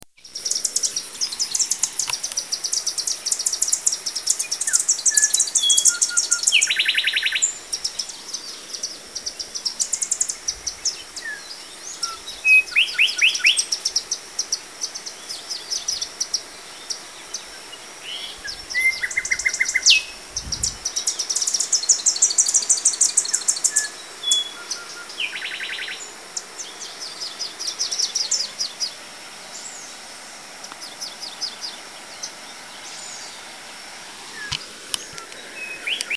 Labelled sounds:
Sinaloa Wren (Thryophilus sinaloa)
- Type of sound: song
- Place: Nayarit, Mexico
- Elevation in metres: 70
- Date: 2009-07-28 11:00
- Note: selva baja caducifolia